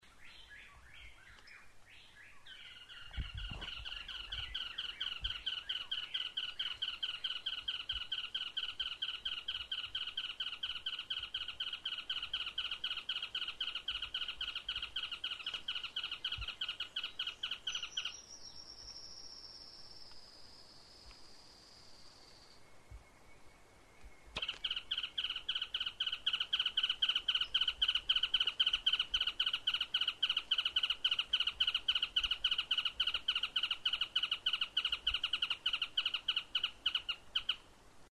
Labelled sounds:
Chusquea Tapaculo (Scytalopus parkeri)
- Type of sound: song
- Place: Reserva Tapichalaca, Valladolid, Zamora-Chinchipe, Ecuador
- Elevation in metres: 1550
- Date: 2005-12-18 11:00